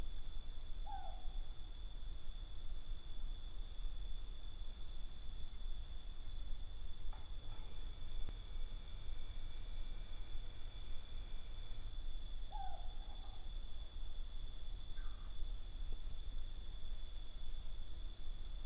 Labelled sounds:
Collared Scops Owl (Otus lettia)
- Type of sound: song
- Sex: male
- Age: adult
- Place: Huai Mae Phriang (near Huai Mae Priang), Kaeng Krachan District, Phetchaburi, Thailand
- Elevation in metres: 190
- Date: 2023-11-04 03:00